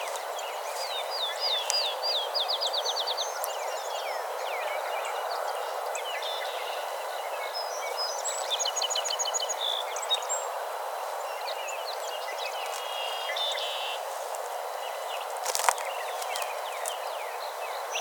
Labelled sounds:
Field Sparrow (Spizella pusilla)
- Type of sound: song
- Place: Ernest Oros Nature Preserve, Avenel, New Jersey, United States
- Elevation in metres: 0
- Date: 2020-03-18 08:00
- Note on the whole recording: Native grass and flower field